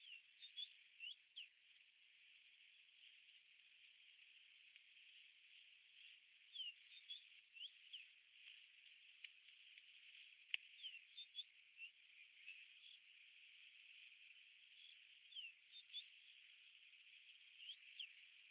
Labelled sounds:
Common Rosefinch (Carpodacus erythrinus)
- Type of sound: song
- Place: Kuršių Nerija National Park, Neringos savivaldybė, Klaipėda County, Lithuania
- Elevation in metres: 2
- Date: 2012-05-28 16:30